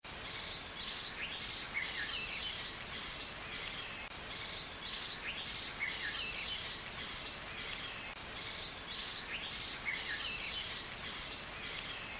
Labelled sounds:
Olive Woodpecker (Dendropicos griseocephalus)
- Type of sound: call
- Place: Ndundulu, Udzungwa Mts, Iringa Region, Tanzania
- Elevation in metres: 1880
- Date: 2007-04-01 06:52
- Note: Weak recording from a forest edge at a very large meadow (surrounded by forest), one would maybe think of the call as a small birds of prey's cry. The Bulbul is the Pycnonotus barbatus s.l. (work in progress) as we hear it in most of Tanzania. Sequence repeated twice